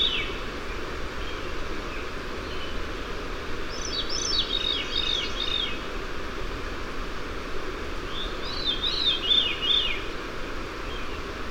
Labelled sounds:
Veery (Catharus fuscescens)